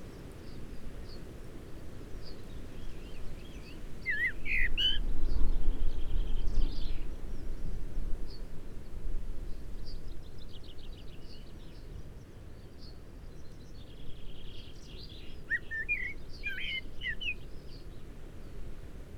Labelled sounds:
Common Blackbird (Turdus merula)
- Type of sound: song